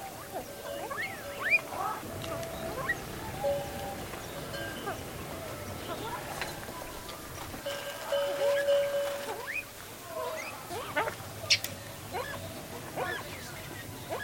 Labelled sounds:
Tibetan Eared Pheasant (Crossoptilon harmani)